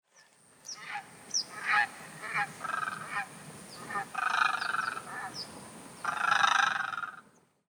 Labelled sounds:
Eastern Yellow Wagtail (Motacilla tschutschensis)
- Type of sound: call
- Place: Fengxian Wetlands, Shanghai, China
- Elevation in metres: 0
- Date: 2022-09-25 08:53
- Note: Mic: Rode VideoMic NTG Rec: Sony PCM-M10